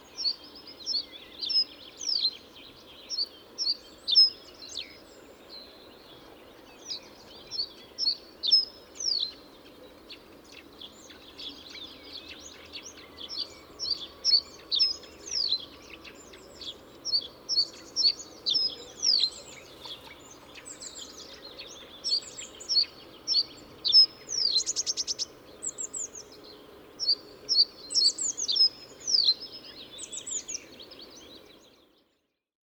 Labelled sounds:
Common Reed Bunting (Emberiza schoeniclus)
- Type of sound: song